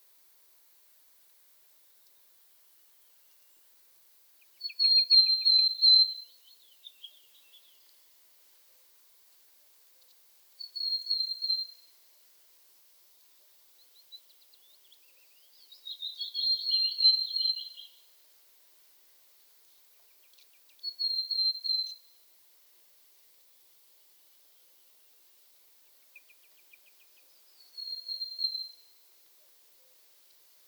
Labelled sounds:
Willow Tit (Poecile montanus)
- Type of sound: call